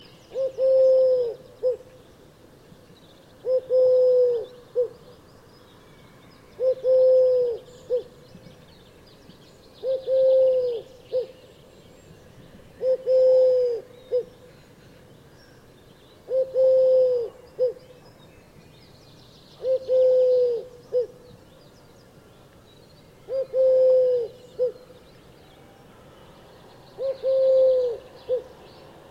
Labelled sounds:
Eurasian Collared Dove (Streptopelia decaocto)
- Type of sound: song
- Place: F44 - LA-CHAPELLE-SUR-ERDRE, center, France
- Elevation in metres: 30
- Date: 2017-06-05 07:00
- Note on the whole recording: wildtronics mono amplified DR05 AUDACITY AMPLIFIED y aufilter